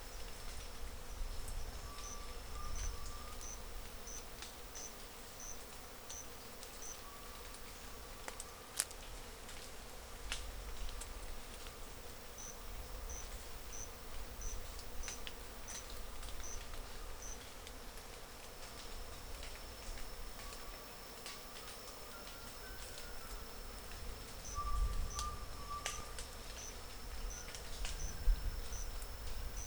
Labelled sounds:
Undulated Tinamou (Crypturellus undulatus)
- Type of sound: song